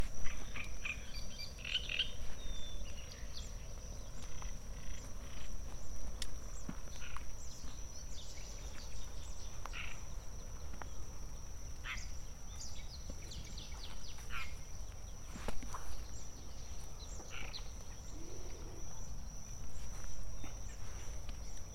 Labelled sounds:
Great Reed Warbler (Acrocephalus arundinaceus)
- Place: Pla de Mallorca (near Can Picafort), Illes Balears, Illes Balears, Spain
- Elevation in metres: 0
- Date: 2022-06-03 07:30